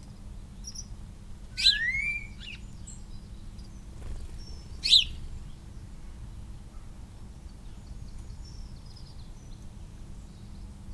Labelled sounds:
Common Starling (Sturnus vulgaris)